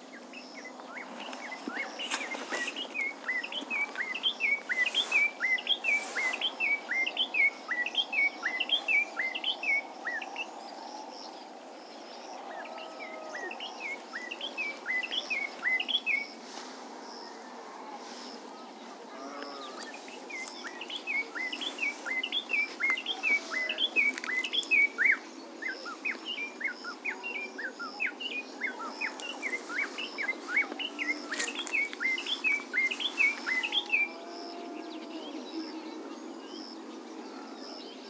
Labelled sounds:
White-browed Robin-Chat (Cossypha heuglini)